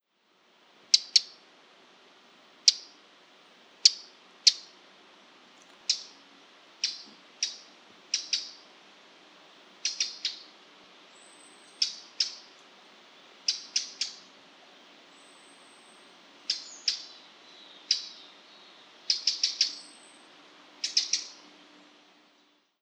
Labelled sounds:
Eurasian Wren (Troglodytes troglodytes)
- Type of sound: call
- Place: Forslunda, Umeå Municipality, Västerbottens län, Sweden
- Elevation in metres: 20
- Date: 2022-08-05 09:00